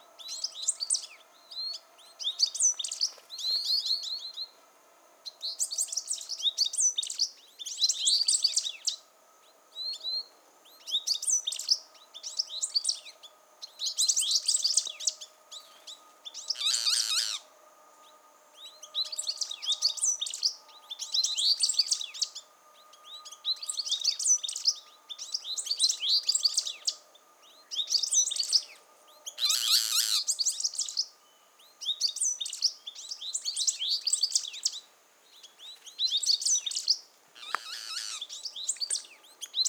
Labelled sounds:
Plumbeous Euphonia (Euphonia plumbea)
- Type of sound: call, song
- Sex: female, male
- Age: adult
- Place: Powakka, Oost, Para, Suriname
- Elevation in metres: 20
- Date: 2023-04-07 08:16